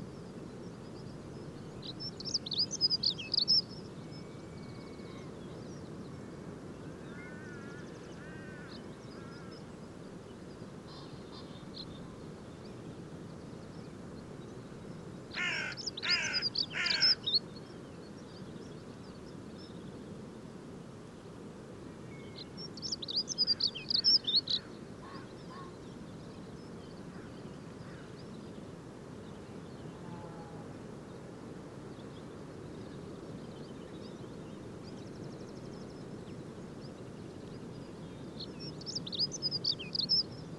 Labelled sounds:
Dunnock (Prunella modularis)
- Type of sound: song